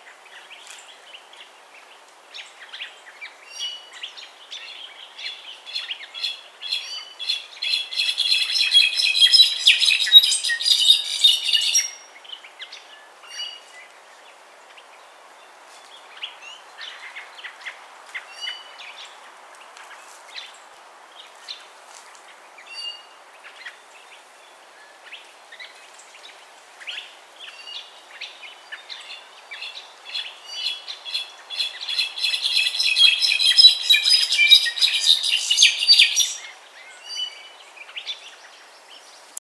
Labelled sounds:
Brown-backed Solitaire (Myadestes occidentalis)